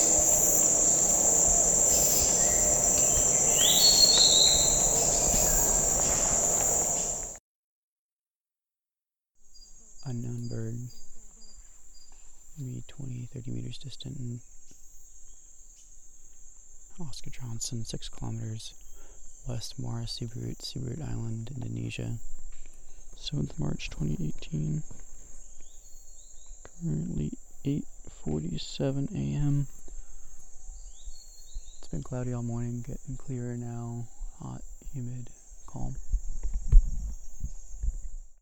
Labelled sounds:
Grey-headed Canary-flycatcher (Culicicapa ceylonensis)
- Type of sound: song